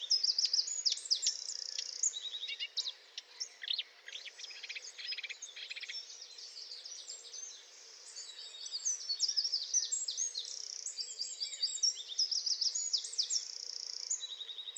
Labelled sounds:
Marsh Warbler (Acrocephalus palustris)
- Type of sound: "tek", call
- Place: Gif-sur-Yvette, Essonne, Île-de-France, France
- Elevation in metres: 60
- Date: 2020-05-22 06:00